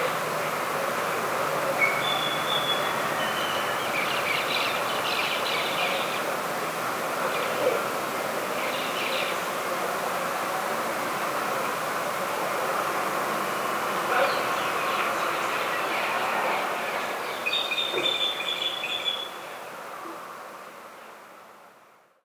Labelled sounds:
Social Flycatcher (Myiozetetes similis)